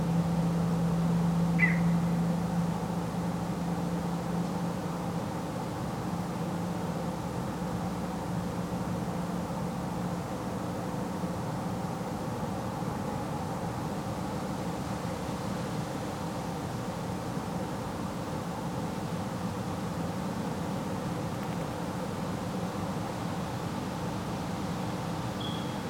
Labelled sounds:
Little Bittern (Ixobrychus minutus)
- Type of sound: nocturnal flight call
- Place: Villeneuve-d'Ascq, Nord, Hauts-de-France, France
- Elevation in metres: 40
- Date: 2019-06-07 02:06
- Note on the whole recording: 3 calls, first one is the best